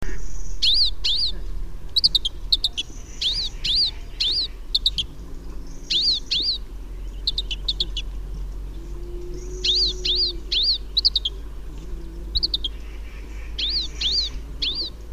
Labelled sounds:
Yellow-breasted Greenfinch (Chloris spinoides)
- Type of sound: call, song
- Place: Maenam Wildlife Sanctuary, Sikkim, India
- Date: 2006-01-30